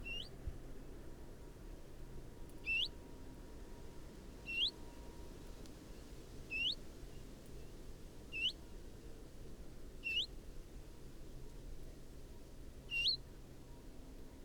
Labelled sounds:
Willow Warbler (Phylloscopus trochilus)
- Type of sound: call
- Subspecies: trochilus
- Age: adult
- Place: Ryedale District, (near Weaverthorpe), North Yorkshire, England, United Kingdom
- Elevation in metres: 90
- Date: 2020-08-09 07:13